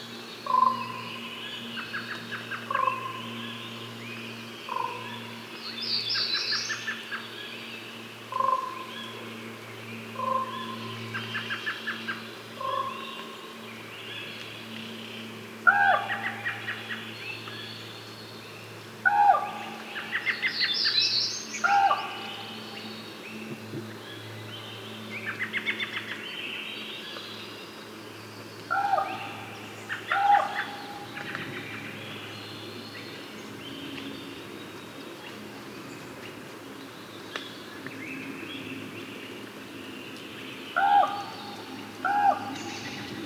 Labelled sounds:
Northern Raven (Corvus corax)
- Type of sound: call
- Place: Widgeon Creek, British Columbia, Canada
- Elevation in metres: 10
- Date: 2019-06-24 13:00